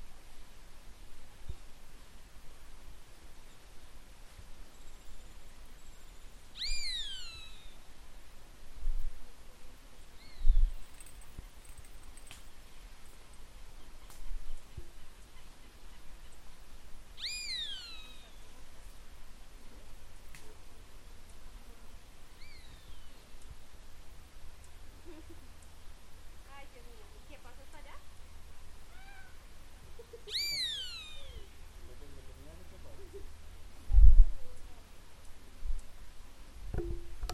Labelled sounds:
Roadside Hawk (Rupornis magnirostris)
- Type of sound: call